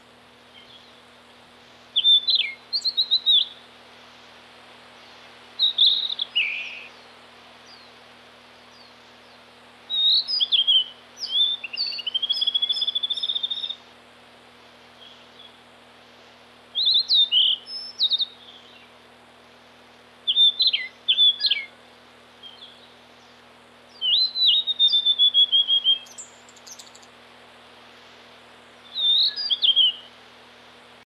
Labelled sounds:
Blue-and-white Flycatcher (Cyanoptila cyanomelana)
- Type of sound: song